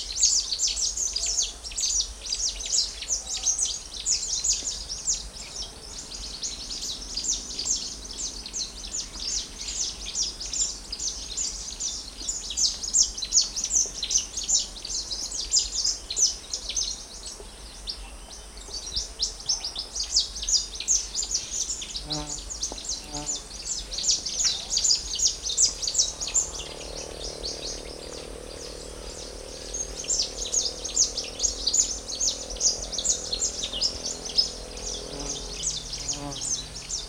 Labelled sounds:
Chinese Leaf Warbler (Phylloscopus yunnanensis)
- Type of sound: song